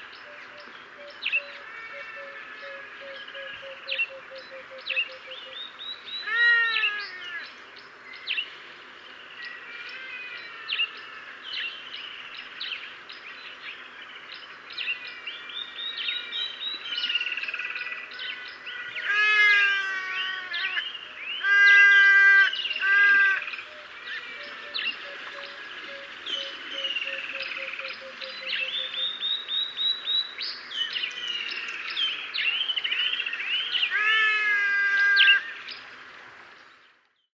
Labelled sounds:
Trumpeter Hornbill (Bycanistes bucinator)
- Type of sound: call